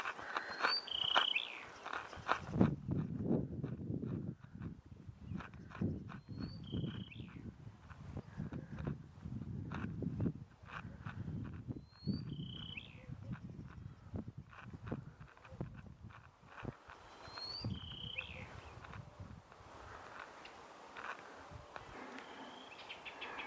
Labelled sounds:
African Rock Pipit (Anthus crenatus)
- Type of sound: song
- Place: Leeukop, Bloemfontein, Motheo, Free State, South Africa
- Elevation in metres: 1500
- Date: 2017-04-26 10:00